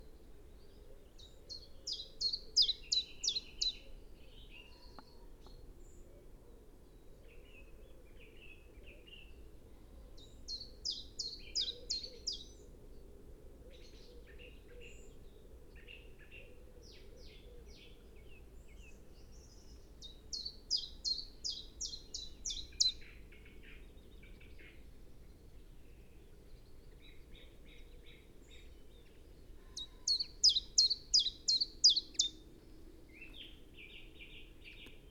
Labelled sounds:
Common Chiffchaff (Phylloscopus collybita)
- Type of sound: song
- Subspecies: collybita
- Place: Ryedale District, (near West Lutton), North Yorkshire, England, United Kingdom
- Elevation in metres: 100
- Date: 2019-04-14 06:37